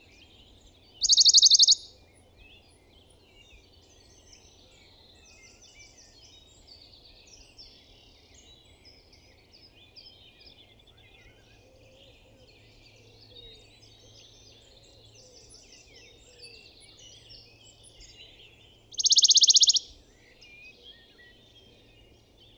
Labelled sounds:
Western Bonelli's Warbler (Phylloscopus bonelli)
- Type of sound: song